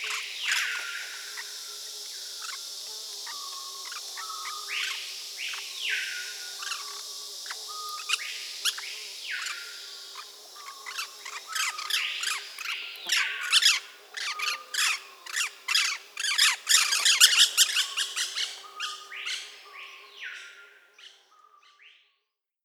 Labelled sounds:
Rose-fronted Parakeet (Pyrrhura roseifrons)